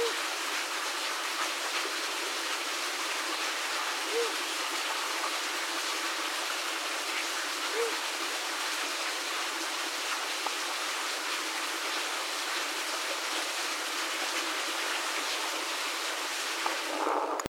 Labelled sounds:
Flammulated Owl (Psiloscops flammeolus)
- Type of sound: song